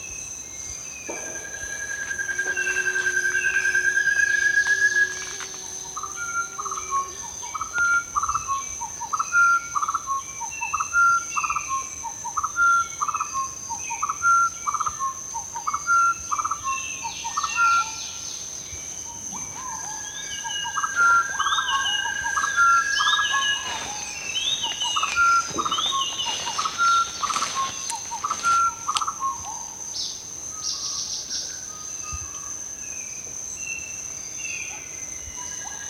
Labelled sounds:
Song Wren (Cyphorhinus phaeocephalus)
- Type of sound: song